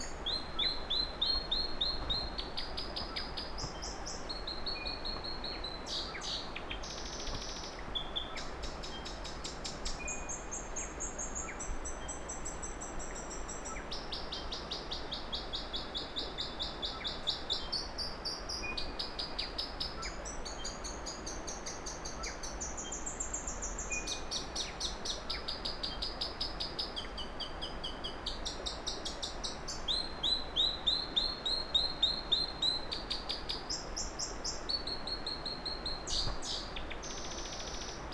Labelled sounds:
South Island Robin (Petroica australis)
- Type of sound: song